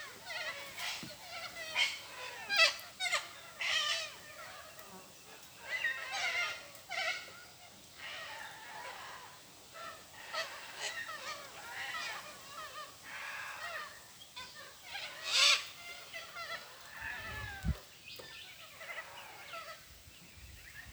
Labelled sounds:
Little Corella (Cacatua sanguinea)
- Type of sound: call